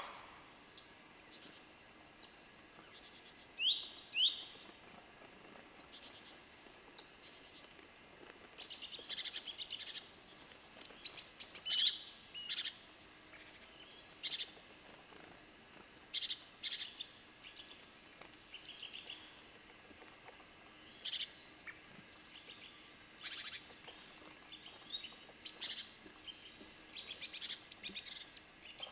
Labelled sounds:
Great Tit (Parus major)
- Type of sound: call